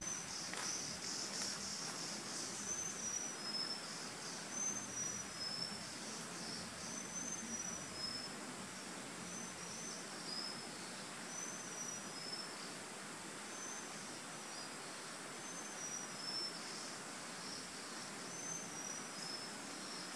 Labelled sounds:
Rufous-browed Flycatcher (Anthipes solitaris)
- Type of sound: song
- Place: Fraser's Hill, Pahang, Malaysia
- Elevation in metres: 1200
- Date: 2018-01-14 10:00